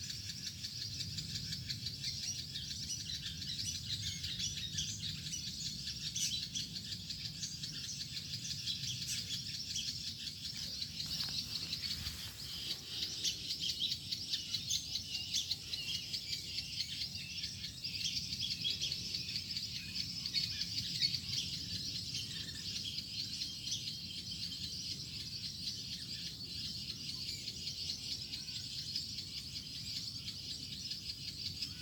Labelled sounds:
Bar-breasted Honeyeater (Ramsayornis fasciatus)
- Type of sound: call